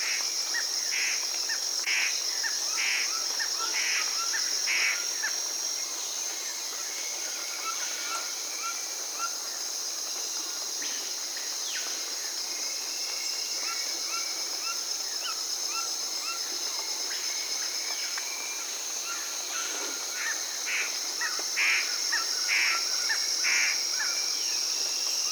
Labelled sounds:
Grey Antbird (Cercomacra cinerascens)
- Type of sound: song